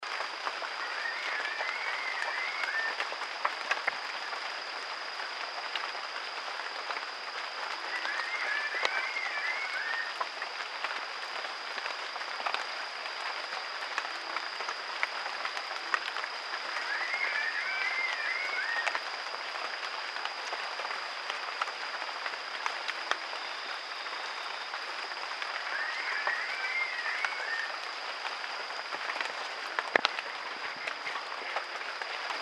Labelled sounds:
Arfak Catbird (Ailuroedus arfakianus)
- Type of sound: song
- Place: Tanah Rubu, Manokwari Regency, West Papua, Indonesia
- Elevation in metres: 1700
- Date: 2018-11-29 15:51
- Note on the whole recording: Two birds (probably male and female) in a downpour